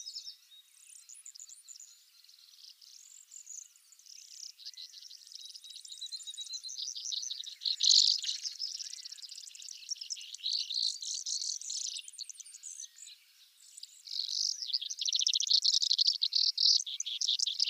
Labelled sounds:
Brewer's Sparrow (Spizella breweri)